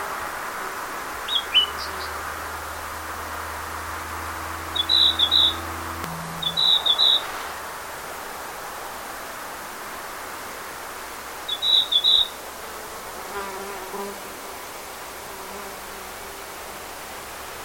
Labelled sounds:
Firethroat (Calliope pectardens)